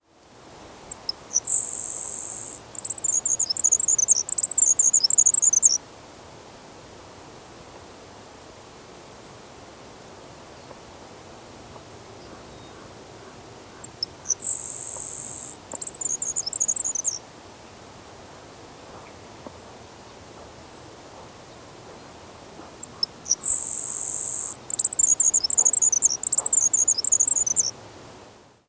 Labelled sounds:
Grasshopper Sparrow (Ammodramus savannarum)
- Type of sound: call, song
- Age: adult
- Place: Santa Teresa County Park (near San Jose), Santa Clara County, California, United States
- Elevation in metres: 220
- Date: 2020-04-26 08:30
- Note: High-pass filtering applied